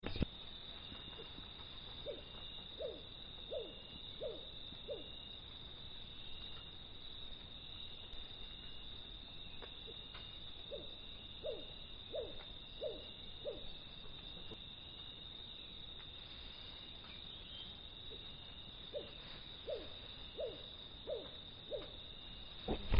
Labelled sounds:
Mottled Owl (Strix virgata)
- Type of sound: song
- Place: Apía, Risaralda, Colombia
- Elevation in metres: 2100
- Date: 2020-08-17 06:00